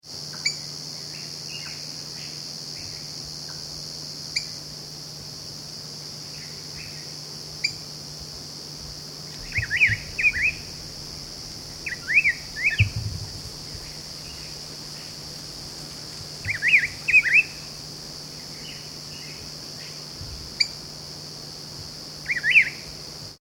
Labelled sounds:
Yellow Grosbeak (Pheucticus chrysopeplus)
- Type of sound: call, song
- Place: Estacion biologica de Chamela, Jalisco, Mexico
- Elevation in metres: 55
- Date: 2010-05-25 15:00
- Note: started calling just before taking off